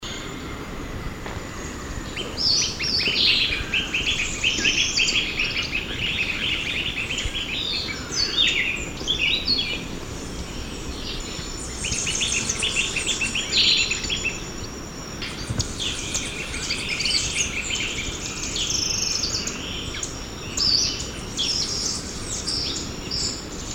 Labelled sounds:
Sooty-headed Tyrannulet (Phyllomyias griseiceps)
- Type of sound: call, calls
- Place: Manabí: Río Ayampe, Ecuador
- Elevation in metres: 50
- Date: 1991-12-31 07:25